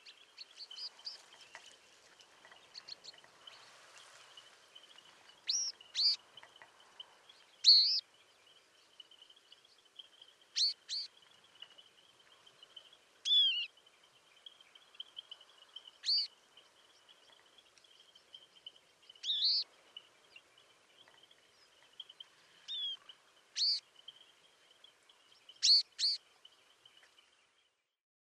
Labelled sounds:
Levaillant's Cisticola (Cisticola tinniens)
- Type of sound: call